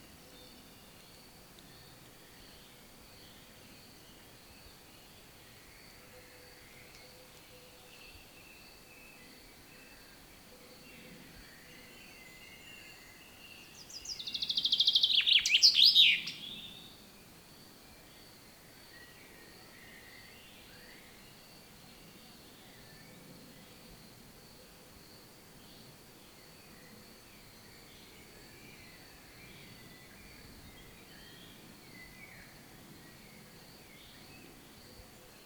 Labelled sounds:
Common Chaffinch (Fringilla coelebs)
- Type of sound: song